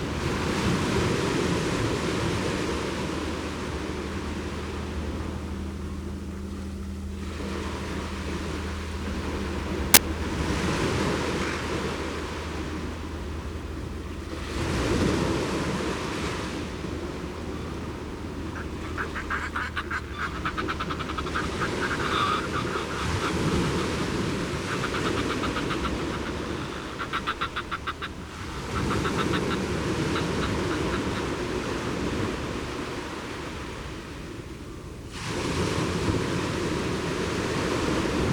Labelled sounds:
Northern Fulmar (Fulmarus glacialis)
- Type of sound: call